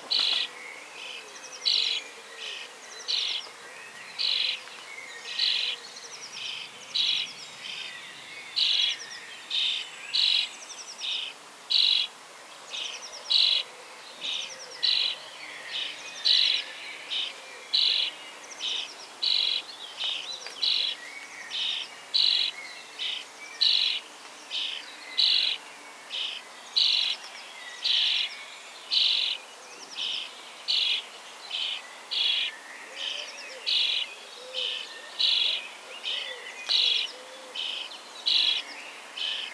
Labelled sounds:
Common Starling (Sturnus vulgaris)
- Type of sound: begging call